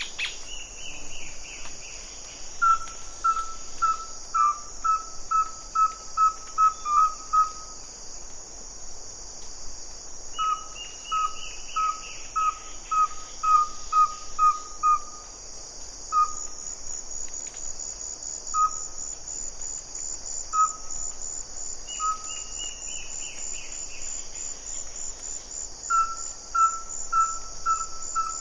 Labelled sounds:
Rusty-belted Tapaculo (Liosceles thoracicus)